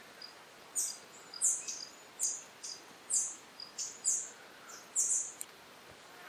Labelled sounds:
Golden-crowned Warbler (Basileuterus culicivorus)
- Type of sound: call
- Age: adult
- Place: ESEC de Murici, Murici-AL, Alagoas, Brazil
- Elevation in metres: 600
- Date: 2022-01-12 8:09